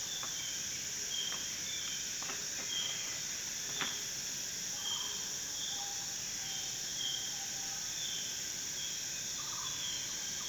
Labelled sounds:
Yellow-crowned Barbet (Psilopogon henricii)
- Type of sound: song